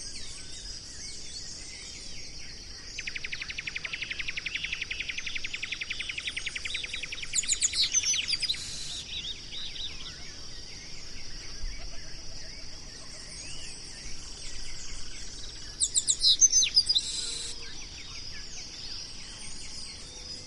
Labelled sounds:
Chestnut-capped Blackbird (Chrysomus ruficapillus)
- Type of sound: song